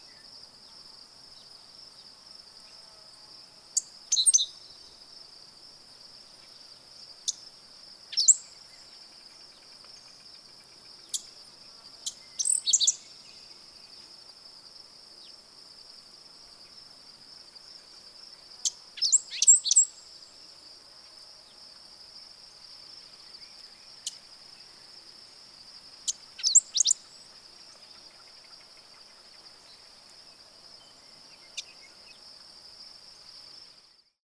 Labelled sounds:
Five-striped Sparrow (Amphispizopsis quinquestriata)